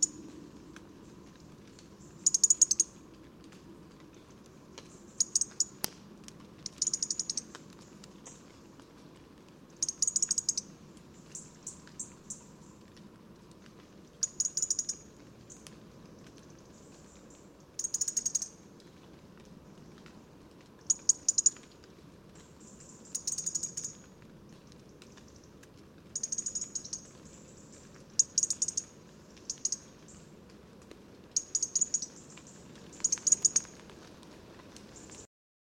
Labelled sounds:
European Robin (Erithacus rubecula)
- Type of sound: call